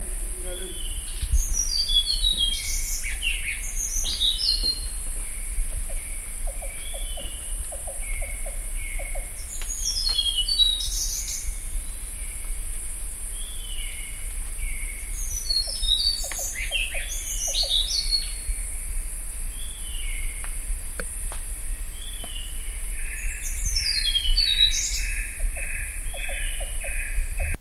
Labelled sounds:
Fulvous-chested Jungle Flycatcher (Cyornis olivaceus)
- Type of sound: song
- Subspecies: olivaceus
- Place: Rawa Danau, Padarincang, Serang, Banten, Indonesia
- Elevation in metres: 90
- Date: 1988-09-21 09:29